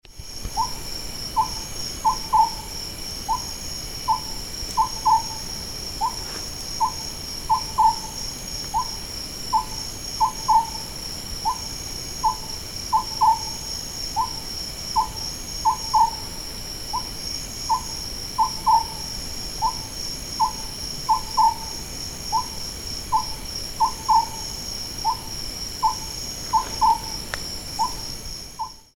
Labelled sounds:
Oriental Scops Owl (Otus sunia)
- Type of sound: song
- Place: Mae Ping National Park (Thung Kik), Li District, Lamphun, Thailand
- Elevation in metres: 550
- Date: 2013-02-02 22:09